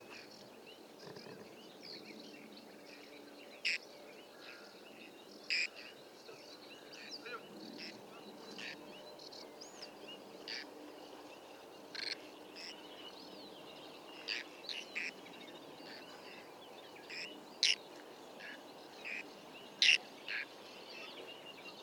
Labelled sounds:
Whiskered Tern (Chlidonias hybrida)
- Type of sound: flight call
- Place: Arrondissement de Saint-Nazaire (near Saint-André-des-Eaux), Loire-Atlantique, Pays de la Loire, France
- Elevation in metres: 0
- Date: 2022-05-01 09:17